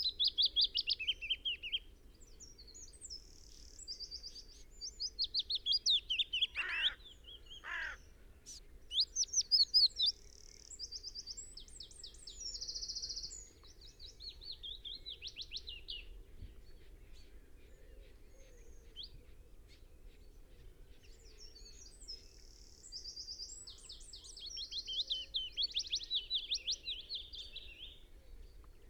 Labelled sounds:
Willow Warbler (Phylloscopus trochilus)